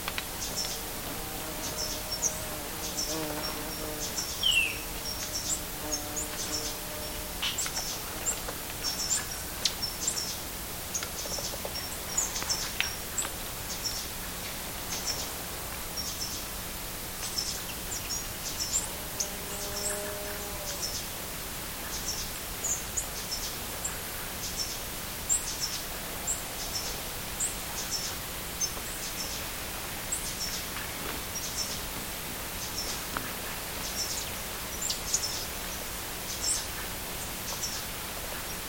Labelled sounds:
Buff-tailed Coronet (Boissonneaua flavescens)